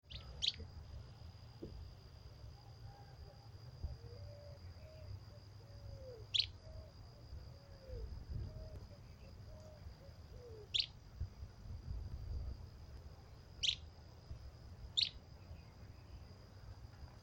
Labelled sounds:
Tawny-crowned Pygmy Tyrant (Euscarthmus meloryphus)
- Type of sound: call
- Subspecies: meloryphus
- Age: adult
- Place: Parque Nacional El Palmar, Colón, Entre Ríos, Argentina
- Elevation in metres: 30
- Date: 2018-11-18 06:30